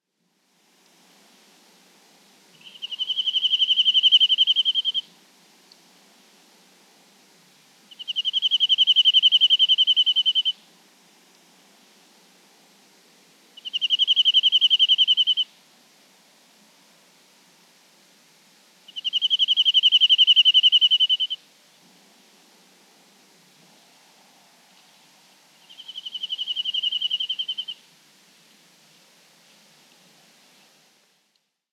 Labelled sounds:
White-browed Treecreeper (Climacteris affinis)
- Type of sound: call
- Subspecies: superciliosus
- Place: Daggar Hills, Shire of Mount Magnet, Western Australia, Australia
- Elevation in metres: 360
- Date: 2017-08-03 08:00